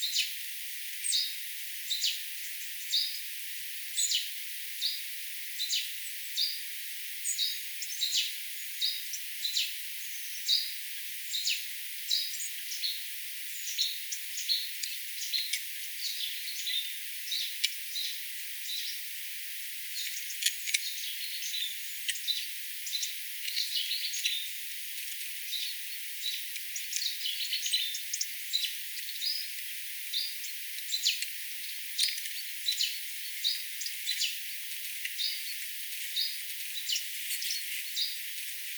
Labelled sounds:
Cetti's Warbler (Cettia cetti)
- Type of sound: call